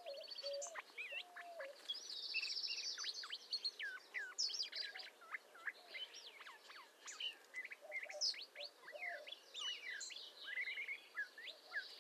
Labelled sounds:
Curve-billed Thrasher (Toxostoma curvirostre)